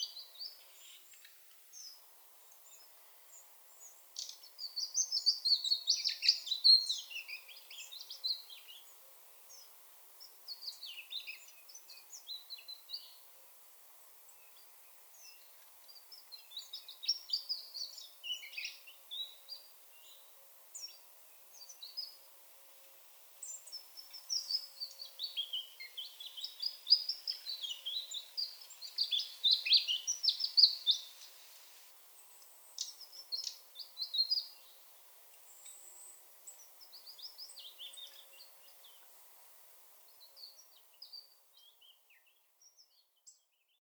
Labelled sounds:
Willow Warbler (Phylloscopus trochilus)
- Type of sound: song